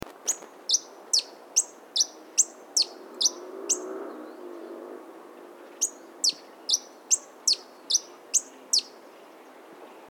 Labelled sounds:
White-vented Violetear (Colibri serrirostris)
- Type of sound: song
- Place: Campos do Jordao, Sao Paulo State, Brazil
- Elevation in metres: 1600
- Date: 2010-08-27 07:30